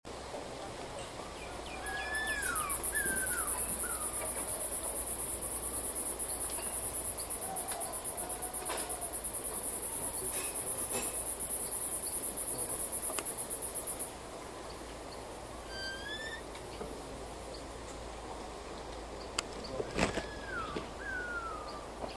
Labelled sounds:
Cuckoo Roller (Leptosomus discolor)
- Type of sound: flight call
- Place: Chez Aroll, Masoala NP, Madagascar
- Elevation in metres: 200
- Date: 2013-11-09 17:30